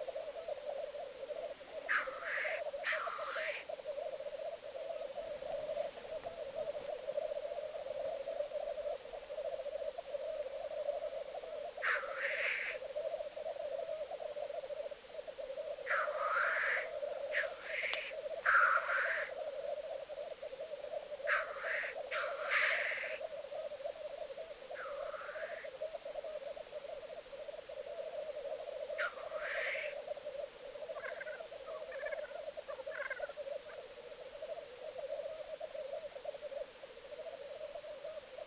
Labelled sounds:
Black Grouse (Lyrurus tetrix)
- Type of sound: lekking